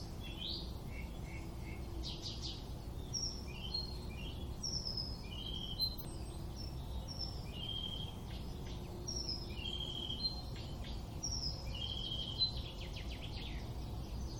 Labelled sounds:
Blyth's Reed Warbler (Acrocephalus dumetorum)
- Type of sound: song
- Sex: male
- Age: adult
- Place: Region Hannover (near Langenhagen), Niedersachsen, Germany
- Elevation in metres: 50
- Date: 2021-06-24 05:26
- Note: Tascam DR-05X – recording not modified. Recorded in ground herbal layer. Bird was mainly singing from the top of a mugwort (Artemisia vulgaris – „Beifuß“ in German) plant. Scale call is the typical song of the species, not an imitation